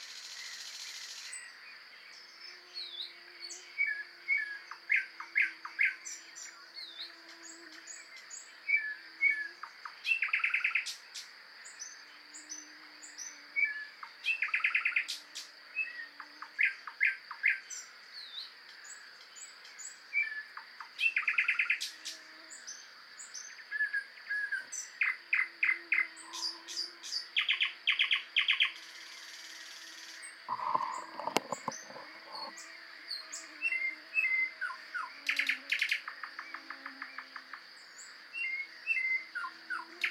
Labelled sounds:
Thrush Nightingale (Luscinia luscinia)
- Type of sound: song